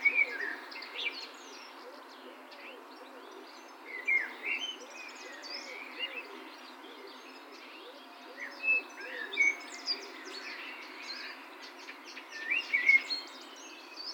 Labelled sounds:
Common Blackbird (Turdus merula)